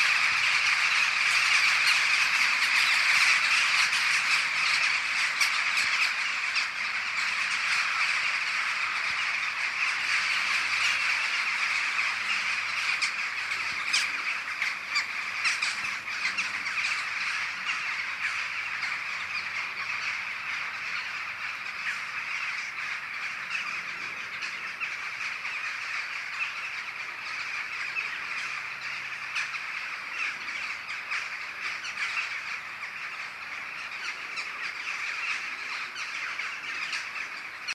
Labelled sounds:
Western Jackdaw (Coloeus monedula)
- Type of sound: flight call